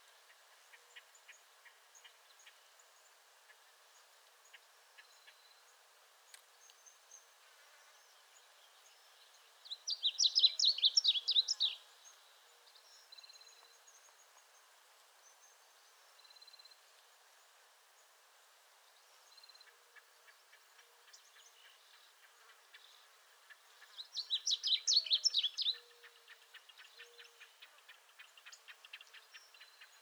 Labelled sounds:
Varied Bunting (Passerina versicolor)
- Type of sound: song